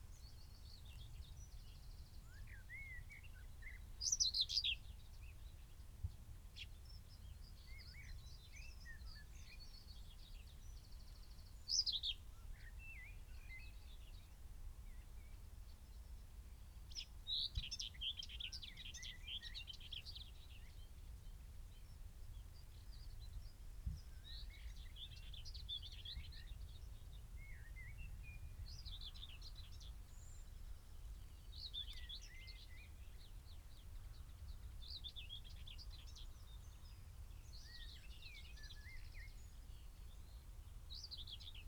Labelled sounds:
Common Whitethroat (Curruca communis)
- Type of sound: song